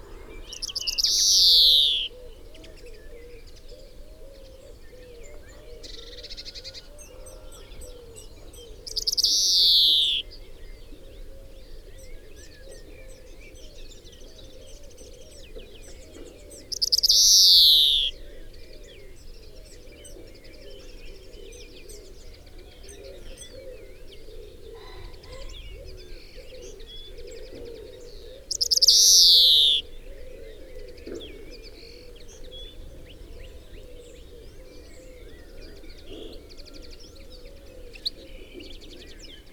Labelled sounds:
European Greenfinch (Chloris chloris)
- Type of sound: call